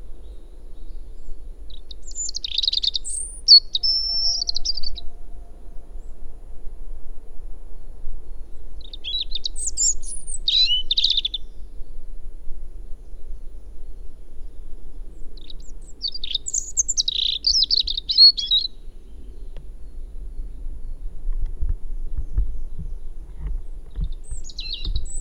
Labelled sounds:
European Robin (Erithacus rubecula)
- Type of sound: song